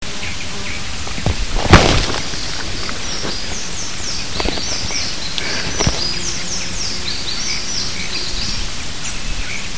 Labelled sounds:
Golden-fronted Whitestart (Myioborus ornatus)
- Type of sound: song
- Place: Lepipuerto, Serrania de los Yariguies, Colombia
- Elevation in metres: 2900
- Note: Also Frog sp